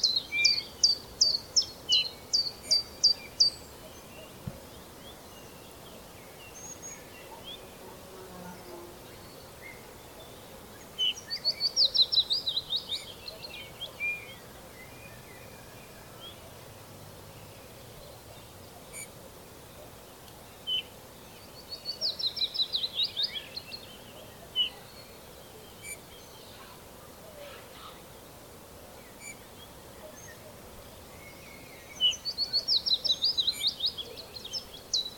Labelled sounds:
Eurasian Bullfinch (Pyrrhula pyrrhula)
- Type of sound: song